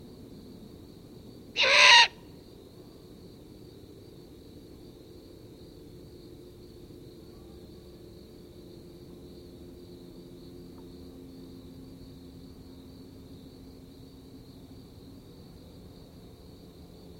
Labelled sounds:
Great Horned Owl (Bubo virginianus)
- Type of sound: begging call
- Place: East Loma Alta Drive, Altadena, Los Angeles County, California, United States
- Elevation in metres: 460
- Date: 2016-10-14 20:39
- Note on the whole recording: Recorded in a suburban neighborhood with background noise from human voices, airplanes, and crickets. The bird was perched atop a utility pole and was recorded at a range of about 8 meters. Equipment: Sony PCM-M10, Sennheiser ME62, and a Telinga 22 inch parabolic dish. Edits to the file: trimmed at both ends